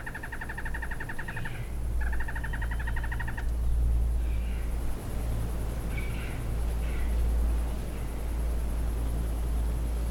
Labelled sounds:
Ash-colored Tapaculo (Myornis senilis)